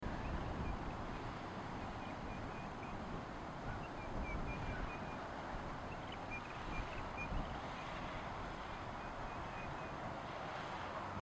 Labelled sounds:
Tawny-crowned Honeyeater (Gliciphila melanops)
- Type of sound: call
- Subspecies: melanops
- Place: Anglesea, Surf Coast Shire, Victoria, Australia
- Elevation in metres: 50
- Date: 2017-07-08 12:15
- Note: Another bird calling from heath near a road